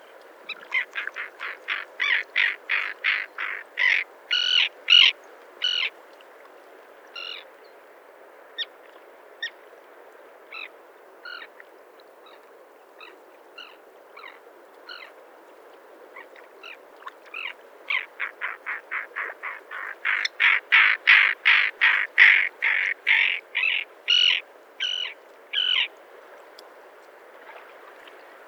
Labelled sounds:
Common Tern (Sterna hirundo)
- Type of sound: flight call
- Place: Orbetello lagoon, Orbetello, Italy
- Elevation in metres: 0
- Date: 2011-03-31 12:00
- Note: a pair near the nest site